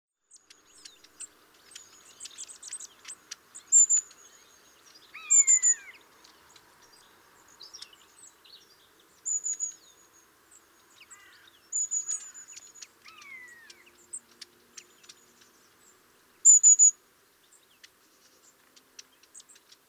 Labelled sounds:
Long-tailed Tit (Aegithalos caudatus)
- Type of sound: call
- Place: Hengstdijk, Hulst, Zeeland, Netherlands
- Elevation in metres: 0
- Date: 2020-10-09 10:15